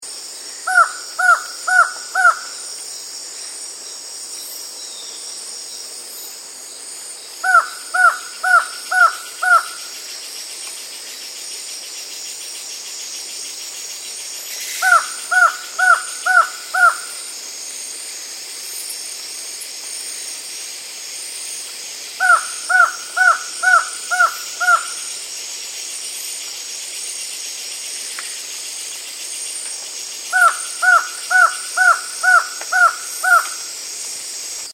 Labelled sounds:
White-shouldered Antshrike (Thamnophilus aethiops)
- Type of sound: song
- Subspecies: aethiops
- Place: Ecuador Yarina Lodge, Rio Napo, Orellana, Ecuador
- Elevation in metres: 250
- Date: 2002-03-28 15:00